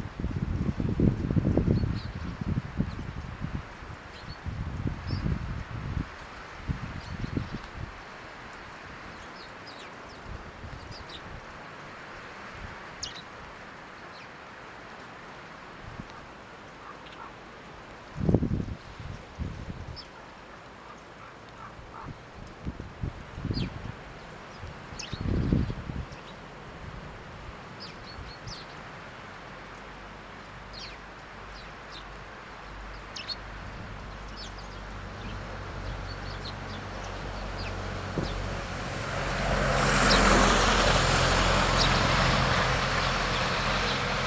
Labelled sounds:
House Sparrow (Passer domesticus)
- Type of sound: call